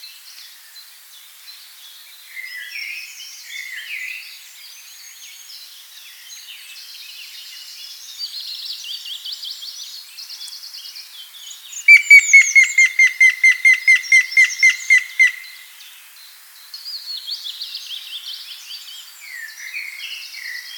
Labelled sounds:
Grey-headed Woodpecker (Picus canus)
- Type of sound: song